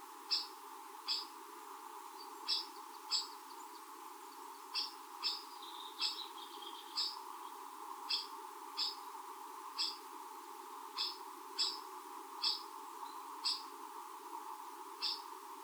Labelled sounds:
Great Spotted Woodpecker (Dendrocopos major)
- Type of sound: alarm call